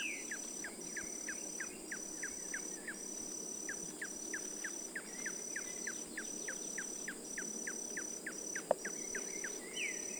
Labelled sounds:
Green-winged Saltator (Saltator similis)
- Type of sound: song